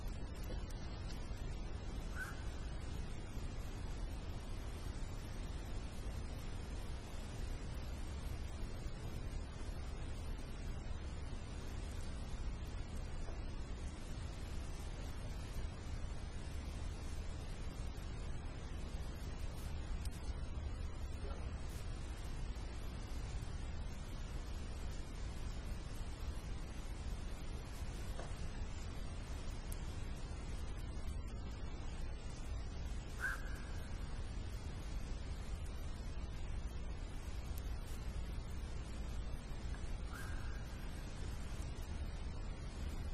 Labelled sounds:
Black-crowned Night Heron (Nycticorax nycticorax)
- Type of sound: nocturnal flight call
- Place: Stožec, Prachatice, Jihočeský kraj, Czech Republic
- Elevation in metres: 900
- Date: 2021-05-10 23:50
- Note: Nocturnal flight call at least two birds